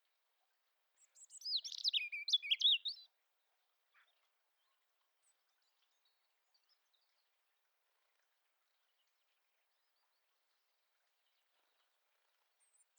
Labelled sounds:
European Robin (Erithacus rubecula)
- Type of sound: song
- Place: Underhill Farm, Peak National Park, Staffordshire, England, United Kingdom
- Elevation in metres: 340
- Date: 2018-03-07 11:30